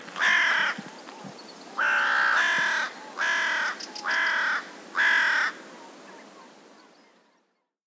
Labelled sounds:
Hooded Crow (Corvus cornix)
- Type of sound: call
- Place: Cabras, Provincia di Oristano, Sardegna, Italy
- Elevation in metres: 20
- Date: 2017-05-14 08:00